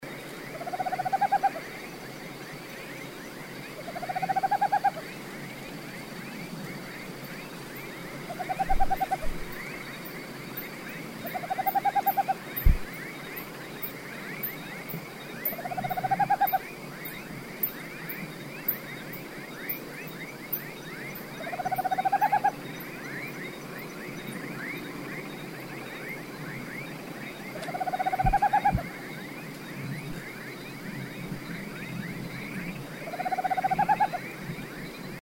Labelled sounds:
Tropical Screech Owl (Megascops choliba)
- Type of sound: song
- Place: Porto Ferreira, São Paulo, Brazil
- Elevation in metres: 600
- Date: 2010-11-11 20:00